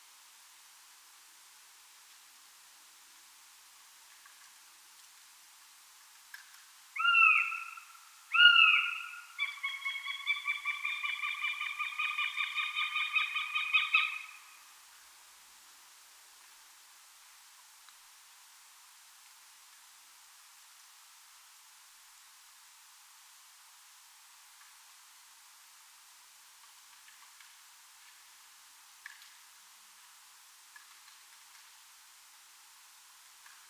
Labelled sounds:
Northern Goshawk (Accipiter gentilis)
- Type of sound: begging call